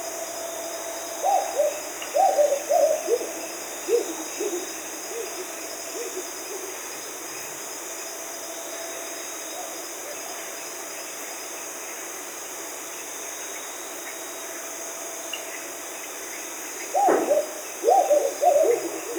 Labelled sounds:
African Wood Owl (Strix woodfordii)